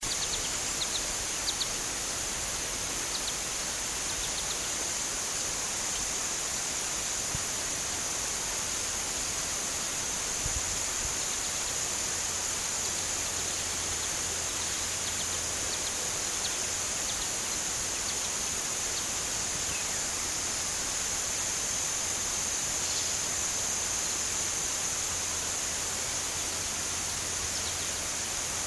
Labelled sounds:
American Goldfinch (Spinus tristis)
- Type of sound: flight call
- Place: Croton Point Park, Croton-on-Hudson, Westchester County, New York, United States
- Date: 2015-08-28 17:00